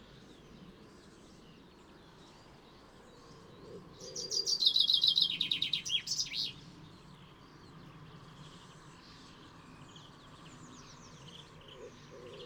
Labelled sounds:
Common Chaffinch (Fringilla coelebs)
- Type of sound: song